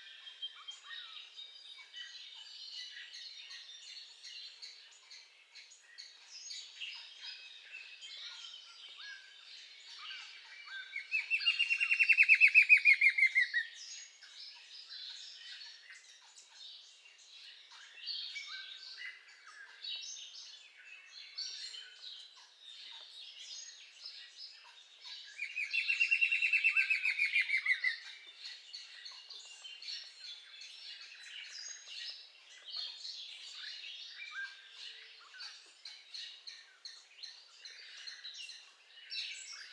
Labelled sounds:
Ivory-billed Woodcreeper (Xiphorhynchus flavigaster)
- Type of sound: song